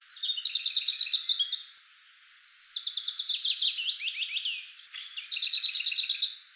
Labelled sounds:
Lesser Whitethroat (Curruca curruca)
- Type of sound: song
- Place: Westbroek, De Bilt, Utrecht, Netherlands
- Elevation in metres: 0
- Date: 2016-04-19 14:57